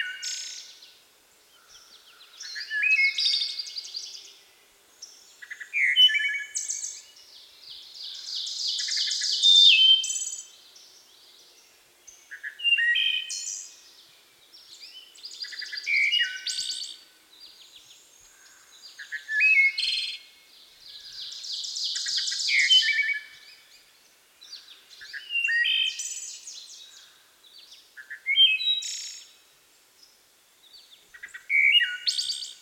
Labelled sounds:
Wood Thrush (Hylocichla mustelina)
- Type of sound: song